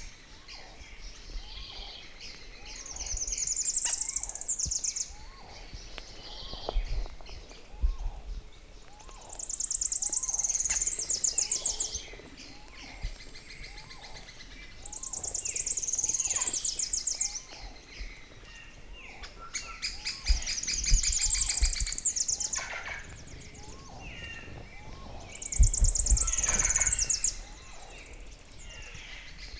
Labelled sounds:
Tropical Parula (Setophaga pitiayumi)
- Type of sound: song